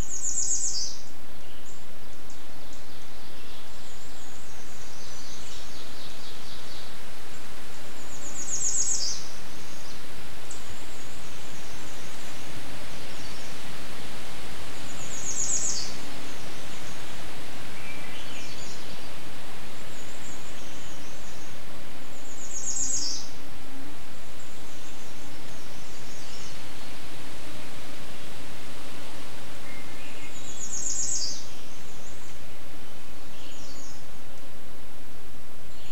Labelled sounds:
American Redstart (Setophaga ruticilla)
- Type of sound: song